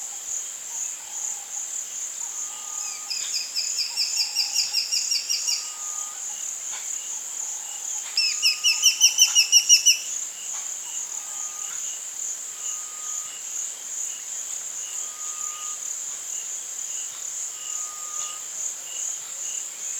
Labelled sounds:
Little Sparrowhawk (Accipiter minullus)
- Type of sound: call
- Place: Choma, Southern, Zambia
- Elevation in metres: 1400
- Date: 2015-12-22 15:30